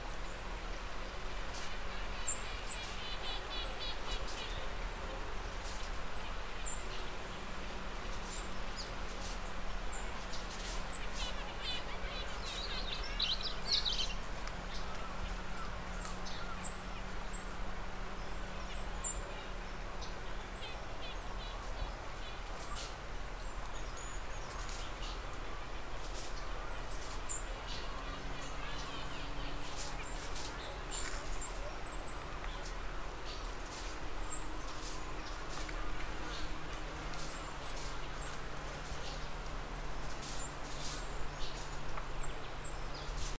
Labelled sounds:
White-crowned Sparrow (Zonotrichia leucophrys)
- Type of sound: flight call